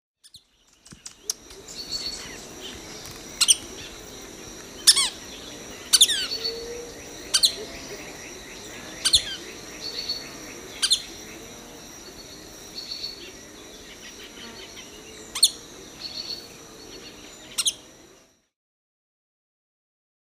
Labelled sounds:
Streaked Flycatcher (Myiodynastes maculatus)
- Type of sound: call
- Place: Bocana de Puriscal, San José, Costa Rica
- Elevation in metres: 650
- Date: 2019-04-04 16:30